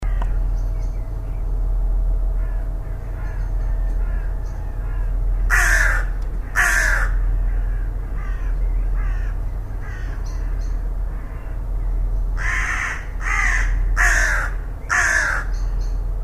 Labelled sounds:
Carrion Crow (Corvus corone)
- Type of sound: call
- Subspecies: corone
- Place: Lampertheim, Hessen, Germany
- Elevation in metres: 90
- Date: 2010-02-07 07:20